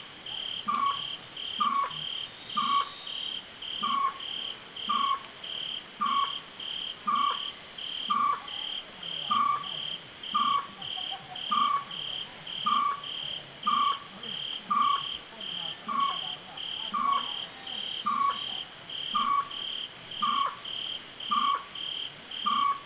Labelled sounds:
Chestnut-headed Crake (Rufirallus castaneiceps)
- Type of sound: song